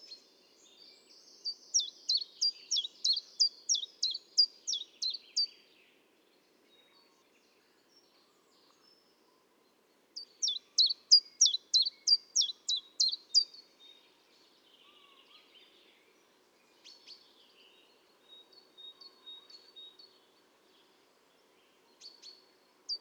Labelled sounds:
Common Chiffchaff (Phylloscopus collybita)
- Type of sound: song